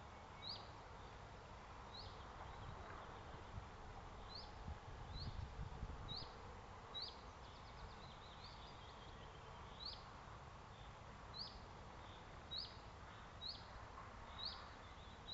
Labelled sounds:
Common Chiffchaff (Phylloscopus collybita)
- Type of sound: call